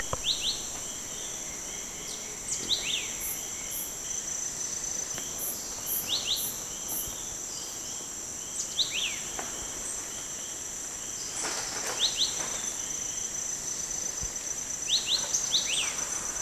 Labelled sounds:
White-lored Euphonia (Euphonia chrysopasta)
- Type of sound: song
- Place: Rio Bigal Biological Reserve, Orellana, Ecuador
- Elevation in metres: 950
- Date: 2021-09-17 17:00